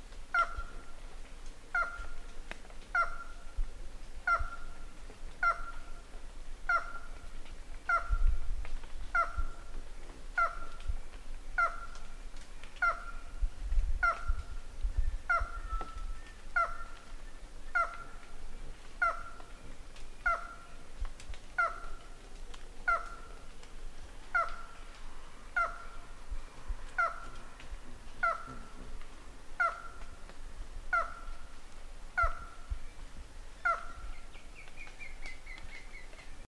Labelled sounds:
Cryptic Forest Falcon (Micrastur mintoni)
- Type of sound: song